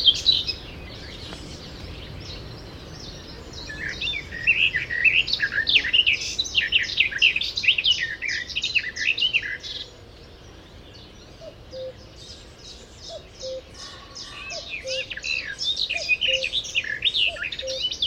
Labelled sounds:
Garden Warbler (Sylvia borin)
- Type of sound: song